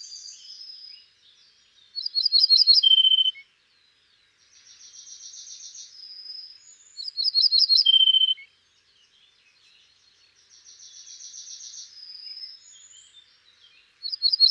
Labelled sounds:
Ortolan Bunting (Emberiza hortulana)
- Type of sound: song